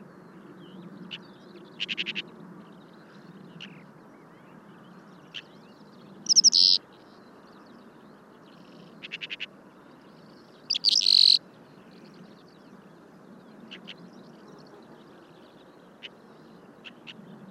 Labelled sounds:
Calandra Lark (Melanocorypha calandra)
- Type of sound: song